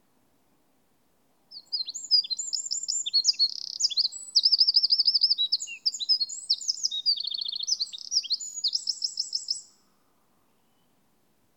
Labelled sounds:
Eurasian Wren (Troglodytes troglodytes)
- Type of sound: song
- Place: Holmsjöarna, Borlänge, Sweden
- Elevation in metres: 110
- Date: 2014-07-17 03:03
- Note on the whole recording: Song from a stationary bird in the forest close to the lake